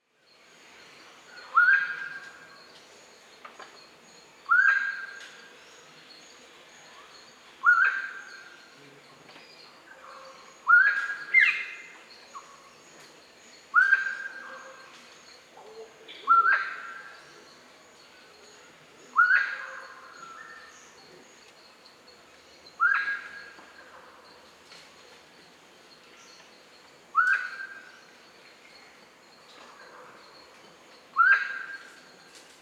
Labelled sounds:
Hornbill Friarbird (Philemon yorki)
- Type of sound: call
- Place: Cook's Hut Camping Area, Iron Range National Park, Queensland, Australia
- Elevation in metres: 40
- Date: 2018-08-29 07:00